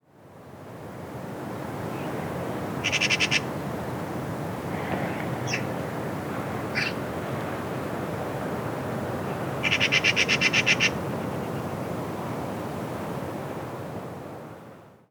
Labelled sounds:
Eurasian Magpie (Pica pica)
- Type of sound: call
- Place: Salinas da Ribeira do Almargem, Tavira, Faro, Portugal
- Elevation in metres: 0
- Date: 2021-10-13 08:21